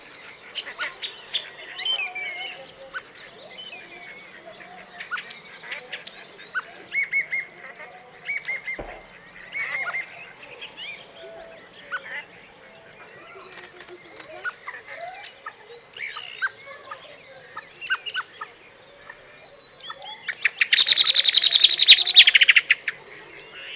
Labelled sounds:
Common Blackbird (Turdus merula)
- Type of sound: alarm call
- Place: La Chaumusse, Jura, Bourgogne-Franche-Comté, France
- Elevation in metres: 800
- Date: 2021-04-24 20:30